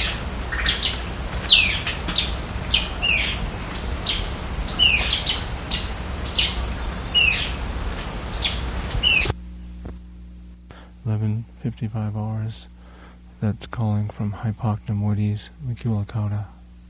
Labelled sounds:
Band-tailed Antbird (Hypocnemoides maculicauda)
- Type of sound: call